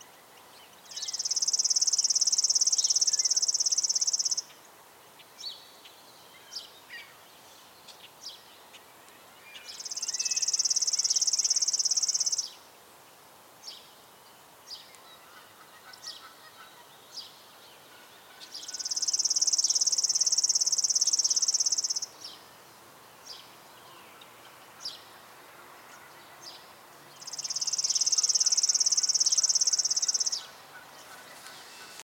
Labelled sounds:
Chipping Sparrow (Spizella passerina)
- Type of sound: song